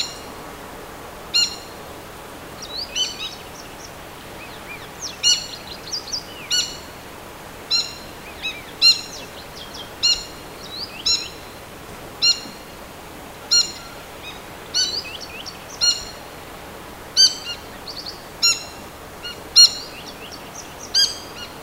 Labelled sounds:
River Lapwing (Vanellus duvaucelii)
- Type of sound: call